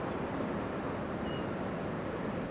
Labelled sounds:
European Golden Plover (Pluvialis apricaria)
- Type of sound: nocturnal flight call
- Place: Plaça Vila VNG - Catalunya, Spain
- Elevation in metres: 20
- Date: 2022-10-19 02:19